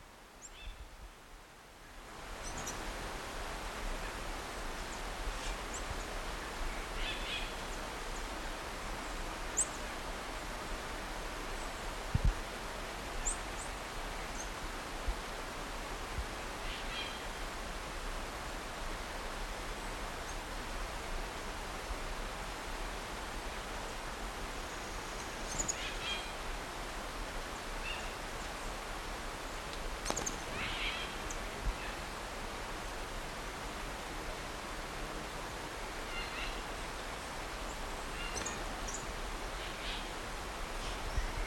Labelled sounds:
Golden-plumed Parakeet (Leptosittaca branickii)
- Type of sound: call